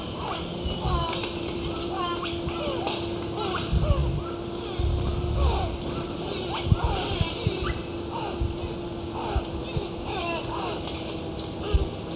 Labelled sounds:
Russet-backed Oropendola (Psarocolius angustifrons)
- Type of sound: call